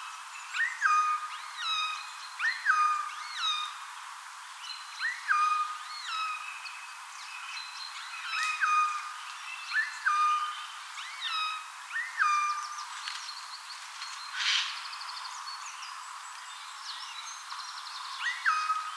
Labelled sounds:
Eurasian Jay (Garrulus glandarius)
- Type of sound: song